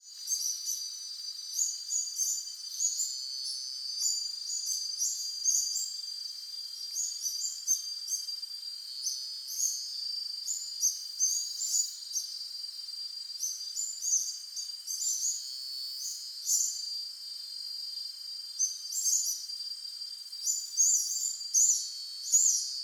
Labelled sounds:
Sooty Barbet (Caloramphus hayii)
- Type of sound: call
- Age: adult
- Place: Panti Bird Sanctuary, Johor, Malaysia
- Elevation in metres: 10
- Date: 2022-08-07 11:00